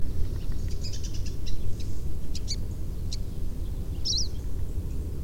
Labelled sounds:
Pine Siskin (Spinus pinus)
- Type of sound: call
- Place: Mex DF entrance Desierto de los Leones, Mexico
- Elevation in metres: 2900
- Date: 2014-02-23 07:30
- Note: perched and call when it flew